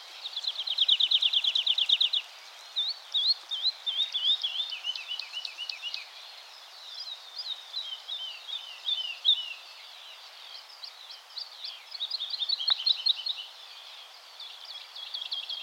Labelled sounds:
Woodlark (Lullula arborea)
- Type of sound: song